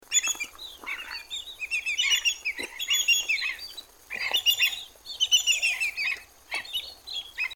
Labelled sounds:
Greater Yellowlegs (Tringa melanoleuca)
- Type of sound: song
- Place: Agua Fría, Apodaca, Nuevo León, Mexico
- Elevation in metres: 380
- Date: 2024-01-02 17:05